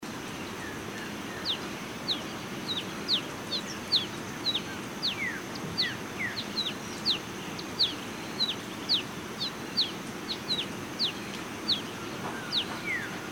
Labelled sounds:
Chestnut-bellied Seedeater (Sporophila castaneiventris)
- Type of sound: song
- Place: Zamora-Chinchipe: Mariposa, Nangaritza Valley, Ecuador
- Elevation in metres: 960
- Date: 2008-02-09 05:55
- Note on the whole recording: clearing in humid forest